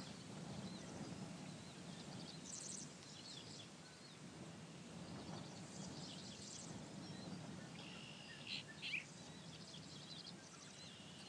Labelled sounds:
Bobolink (Dolichonyx oryzivorus)
- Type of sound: song
- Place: Dundee, Tunica County, Mississippi, United States
- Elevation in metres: 60
- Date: 2015-04-26 09:30
- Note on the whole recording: Large flock present